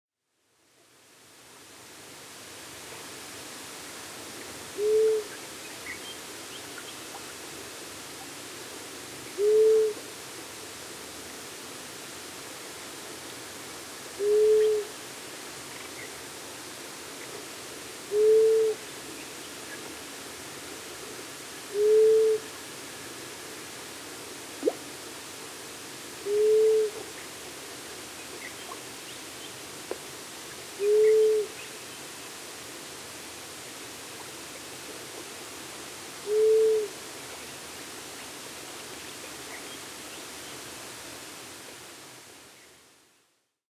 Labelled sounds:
Little Buttonquail (Turnix velox)
- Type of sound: song
- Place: Mount Wood Homestead area, Sturt NP, New South Wales, Australia
- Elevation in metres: 130
- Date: 2020-08-28 22:00